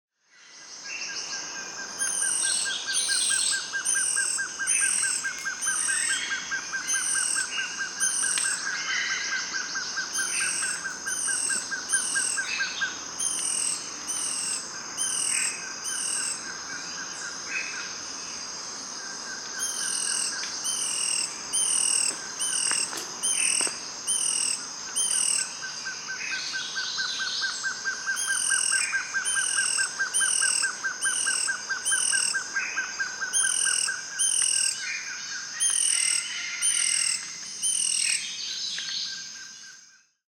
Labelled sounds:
Violet-bellied Hummingbird (Chlorestes julie)
- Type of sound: song
- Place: Plantation trail, Panama
- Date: 2015-02-21 5:30